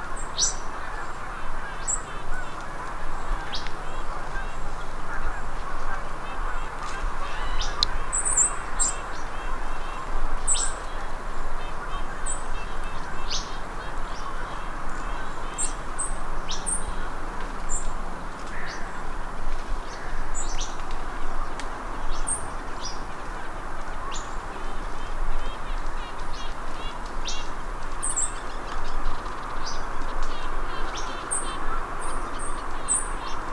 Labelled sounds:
Willow Flycatcher (Empidonax traillii)
- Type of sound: call